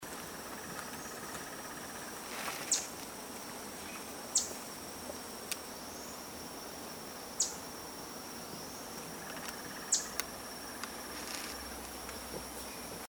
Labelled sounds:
Speckled Tanager (Ixothraupis guttata)
- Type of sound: call
- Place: Brisas, Colombia
- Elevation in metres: 1400
- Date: 2021-01-13 14:30